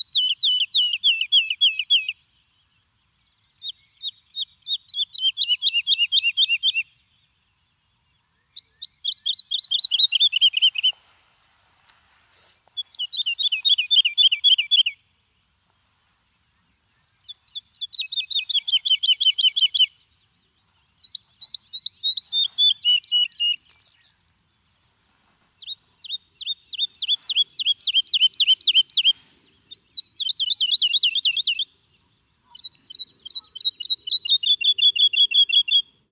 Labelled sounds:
Woodlark (Lullula arborea)
- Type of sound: song